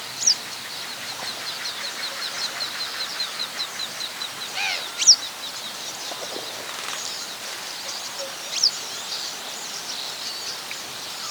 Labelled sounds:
Western Yellow Wagtail (Motacilla flava)
- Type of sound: flight call, nocturnal flight call
- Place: Saint-Joachim, Loire-Atlantique, Pays de la Loire, France
- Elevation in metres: 0
- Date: 2019-06-09 00:30